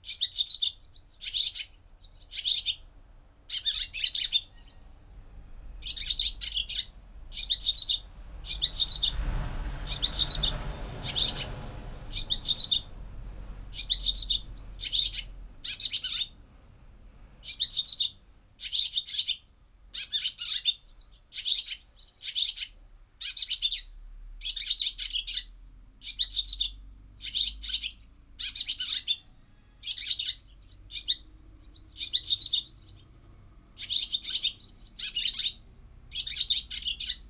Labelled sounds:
Barn Swallow (Hirundo rustica)
- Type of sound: song